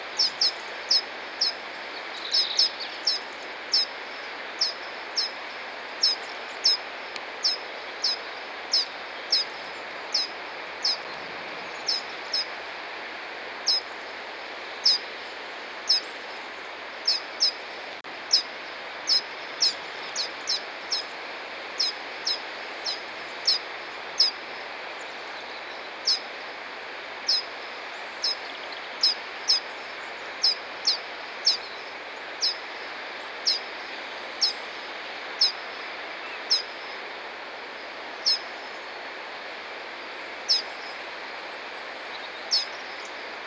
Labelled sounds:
Dunnock (Prunella modularis)
- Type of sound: aberrant, call
- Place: Île-de-Sein, Finistère, Bretagne, France
- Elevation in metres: 0
- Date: 2019-10-06 09:00